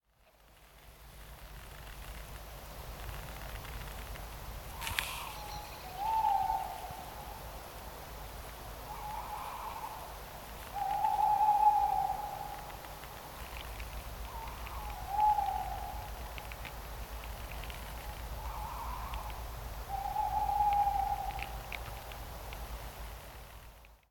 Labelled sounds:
Tawny Owl (Strix aluco)
- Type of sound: song
- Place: Sätra Våtmark Gävle, Gävle Municipality, Gavleborg County, Sweden
- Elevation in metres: 20
- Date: 2022-03-09 05:30